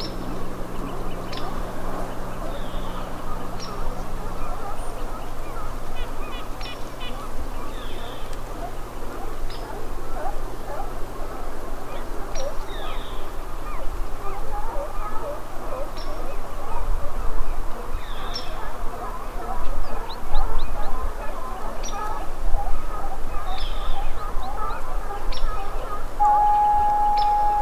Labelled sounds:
Hairy Woodpecker (Leuconotopicus villosus)
- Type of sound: call